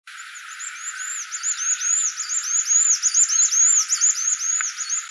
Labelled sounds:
Indochinese Bush Lark (Mirafra erythrocephala)
- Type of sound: song
- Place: Tambon Mae Tha, Amphoe Mae Tha, Chang Wat Lampang, Thailand
- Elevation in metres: 280
- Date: 2017-11-25 10:30